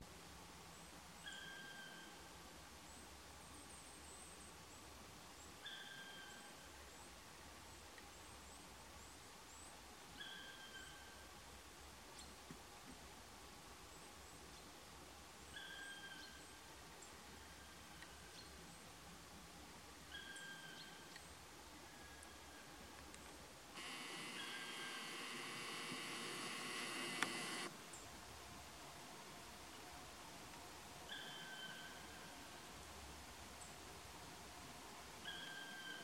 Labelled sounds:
Black Woodpecker (Dryocopus martius)
- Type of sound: call
- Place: Gmina Nowa Wieś Wielka (near Bydgoszcz), Bydgoszcz, kujawsko-pomorskie, Poland
- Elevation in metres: 80
- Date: 2016-09-27 18:00
- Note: Strix aluco?